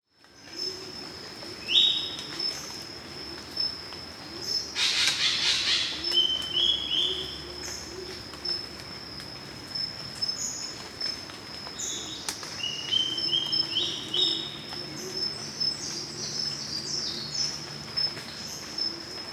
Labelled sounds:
Spangled Drongo (Dicrurus bracteatus)
- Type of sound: call
- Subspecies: bracteatus
- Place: Mona Mona, Mareeba Shire, Queensland, Australia
- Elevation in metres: 460
- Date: 2023-02-09 08:30